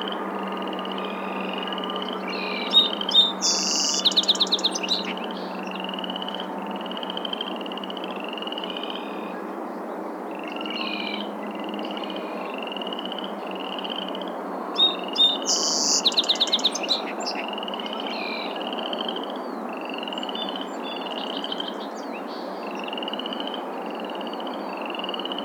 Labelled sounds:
Song Sparrow (Melospiza melodia)
- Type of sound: song